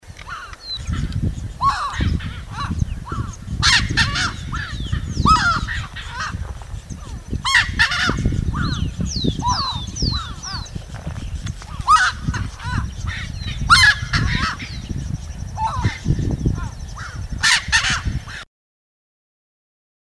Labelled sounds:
Giant Wood Rail (Aramides ypecaha)
- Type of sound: call
- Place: Camino Sainz Martínez, José Ignácio, Maldonado, Uruguay
- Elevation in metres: 6
- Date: 2011-12-22